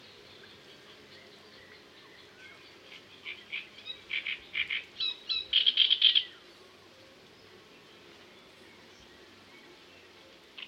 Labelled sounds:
Great Reed Warbler (Acrocephalus arundinaceus)
- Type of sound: song
- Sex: male
- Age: adult
- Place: Arrondissement de Commercy (near Lachaussée), Meuse, Grand Est, France
- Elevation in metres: 220
- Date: 2023-06-02 14:00